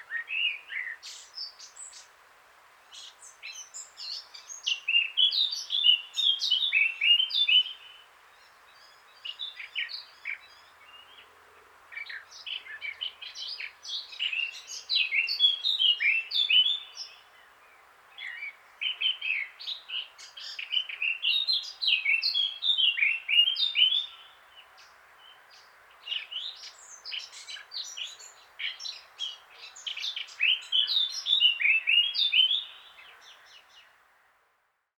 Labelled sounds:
Eurasian Blackcap (Sylvia atricapilla)